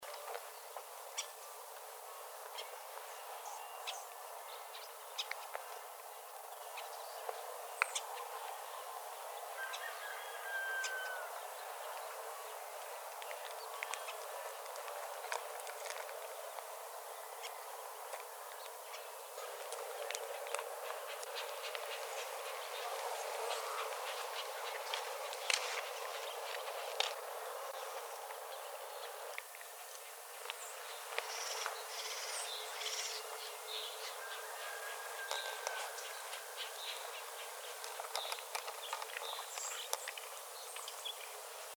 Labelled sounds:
Grey-breasted Woodpecker (Melanerpes hypopolius)
- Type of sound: call
- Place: Oaxaca, El Yagul Ruins, Mexico
- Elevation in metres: 1670
- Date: 2007-01-27 09:50
- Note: Various natural calls from several individuals in arid cactus-dominated scrub